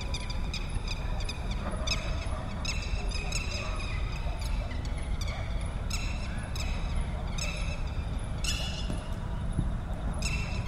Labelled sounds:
Red-wattled Lapwing (Vanellus indicus)
- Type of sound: call